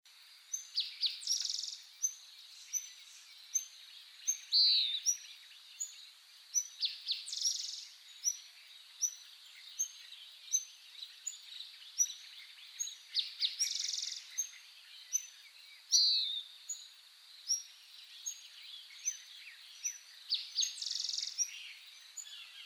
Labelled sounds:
Spotted Towhee (Pipilo maculatus)
- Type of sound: song
- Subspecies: montanus
- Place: Portal, Arizona, United States
- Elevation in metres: 1400
- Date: 2009-07-04 05:12